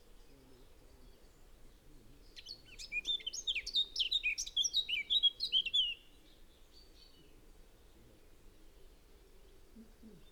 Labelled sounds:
Eurasian Blackcap (Sylvia atricapilla)
- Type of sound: song
- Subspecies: atricapilla
- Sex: male
- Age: adult
- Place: Ryedale District (near West Lutton), North Yorkshire, England, United Kingdom
- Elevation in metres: 100
- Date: 2021-05-03 06:14
- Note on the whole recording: Blackcap song ... dpa 4060 in parabolic to MixPre3 ... not edited ... background noise